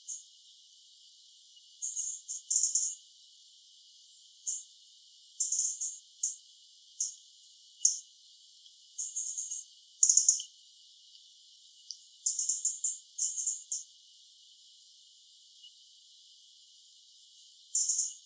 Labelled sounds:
Hawfinch (Coccothraustes coccothraustes)